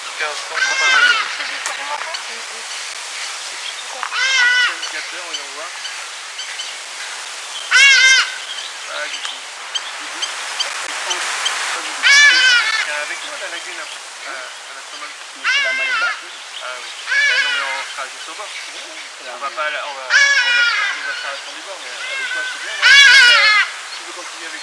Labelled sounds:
Hadada Ibis (Bostrychia hagedash)
- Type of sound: flight call
- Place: Sindia (near Saly), Mbour, Thiès Region, Senegal
- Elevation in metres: 0
- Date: 2023-01-31 11:00